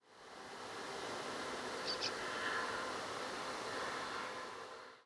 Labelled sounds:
Ring Ouzel (Turdus torquatus)
- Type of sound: nocturnal flight call
- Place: Tarnos, Landes, Nouvelle-Aquitaine, France
- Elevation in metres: 40
- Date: 2021-04-20 01:41